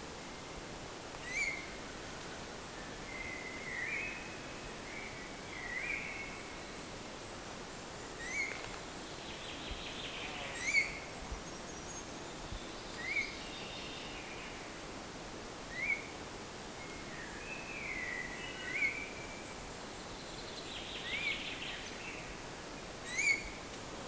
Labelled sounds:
Azores Bullfinch (Pyrrhula murina)
- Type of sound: call